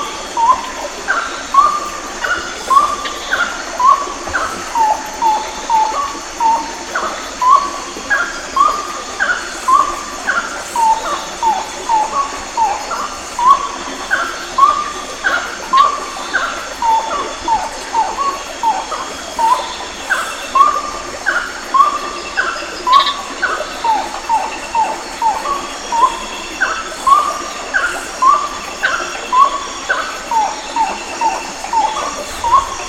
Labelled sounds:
Grey-cowled Wood Rail (Aramides cajaneus)
- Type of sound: song